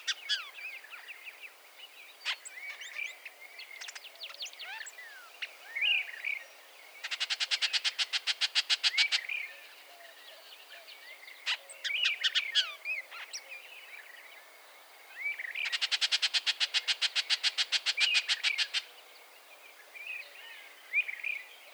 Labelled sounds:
Bullock's Oriole (Icterus bullockii)